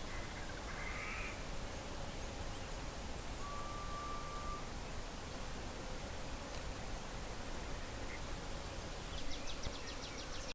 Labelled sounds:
Green-breasted Bushshrike (Malaconotus gladiator)
- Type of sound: song